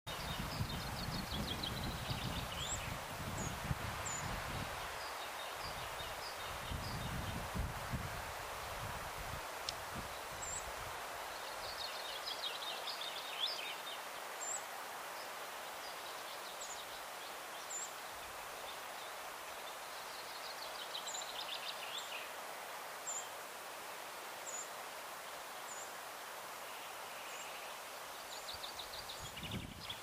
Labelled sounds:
Eurasian Hoopoe (Upupa epops)
- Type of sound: begging call
- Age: juvenile
- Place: observatorio de la rocina, el rocío, huelva, andalucía, Spain
- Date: 2015-05-26
- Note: En este observatorio hay una serie de senderos que transcurren por una especie de compendio de todos los ecosistemas de la zona. hay pinares, que por cierto tienen muchas ramas secas que al moverse3 con el viento emiten un lúgubre castañeteo, bosque mediterréno, praderas abiertas y también un arroyo con vegetación cruzado por un puente. Además hay varios observatorios en unas cuantas lagunas